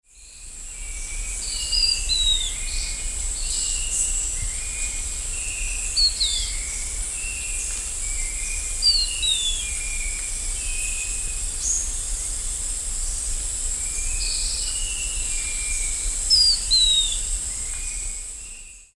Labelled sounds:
Ruddy-tailed Flycatcher (Terenotriccus erythrurus)
- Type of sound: call
- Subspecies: fulvigularis
- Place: Esmeraldas: Corriente Grande, Río Chimbagal, Ecuador
- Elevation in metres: 90
- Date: 2001-03-14